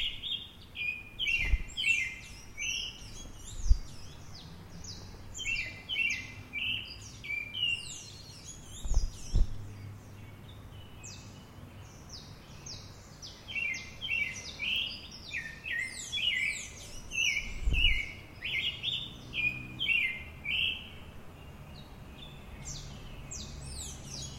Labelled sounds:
Black-billed Thrush (Turdus ignobilis)
- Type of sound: dawn song